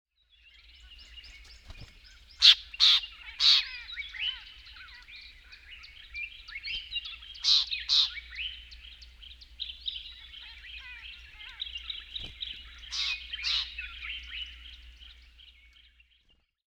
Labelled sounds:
Black-backed Puffback (Dryoscopus cubla)
- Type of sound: call
- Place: Makhado Local Municipality (near Louis Trichardt), Vhembe District Municipality, Limpopo, South Africa
- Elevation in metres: 1100
- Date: 2023-09-03 07:30